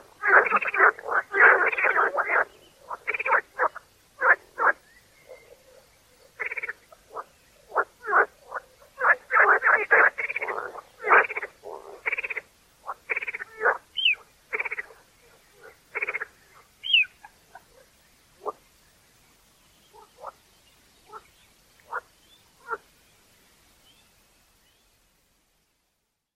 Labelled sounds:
Little Ringed Plover (Charadrius dubius)